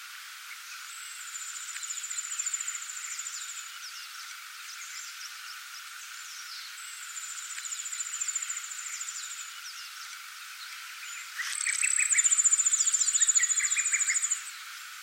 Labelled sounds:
Buff-barred Warbler (Phylloscopus pulcher)
- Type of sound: call
- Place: Narkanda, Shimla, Himachal Pradesh, India
- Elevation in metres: 2700
- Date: 2014-06-28 08:00